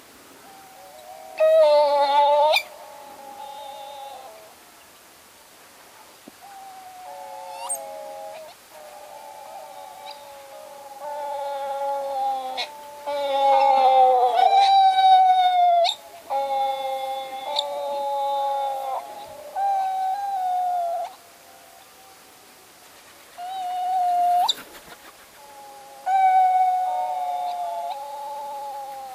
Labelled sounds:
Desertas Petrel (Pterodroma deserta)
- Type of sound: call, nocturnal flight call
- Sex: female, male
- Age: adult
- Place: Bugio, Madeira, Portugal
- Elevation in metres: 300
- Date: 2019-09-17 21:00
- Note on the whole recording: Birds were recorded arriving in the colony at night, calling in flight, passing by, sometimes in couples or small groups of three to four individuals, chasing each other. Probably, a large percentage of the calling birds are non-breeders or prospecting birds. Moaning calls (lower and slightly more hoarse probably by females, higher and more clear probably by males) were recorded. Wing beats of birds passing over can be heard, too. Flight calls of incoming Band-rumped Storm-petrels Oceanodroma castro, presumably from a winter-breeding population can be heard in the background. Calling activity in the colony was only high before the moonrise. The recording was modified using a high pass filter at 300 Hz and moderate noise reduction. Acknowledgements: Paulo Oliviera and Dilia Menezes, IFCN - Parque Natural da Madeira; Mónica Silva, Centro de Ecologia, Evolução e Alterações Ambientais (cE3c), Faculdade de Ciências, Universidade de Lisboa